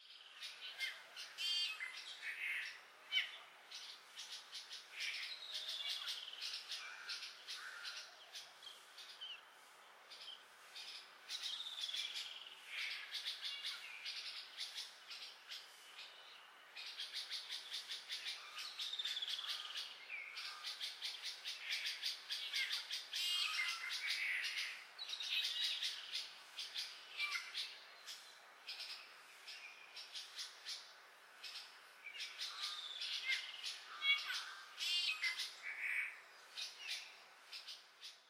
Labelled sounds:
Splendid Starling (Lamprotornis splendidus)
- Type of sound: song
- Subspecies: chrysonotis
- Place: Cocody, Abidjan, Ivory Coast
- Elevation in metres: 30
- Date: 2015-08-03 07:30
- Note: Two birds in a tree in hotel garden, one singing (or is it a call type?). Noisy Common Bulbuls alarming in same tree